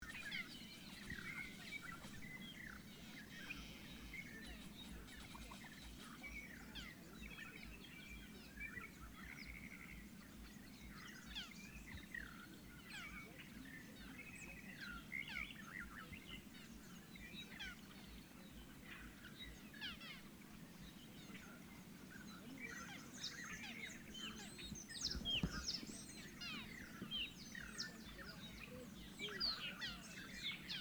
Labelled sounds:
Southern Brown-throated Weaver (Ploceus xanthopterus)
- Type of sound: call
- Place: Marracuene, Maputo, Mozambique
- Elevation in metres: 10
- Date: 2018-01-07 07:00